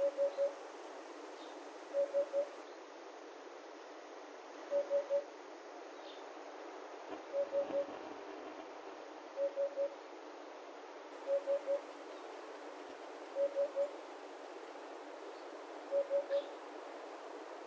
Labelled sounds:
Eurasian Hoopoe (Upupa epops)
- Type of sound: song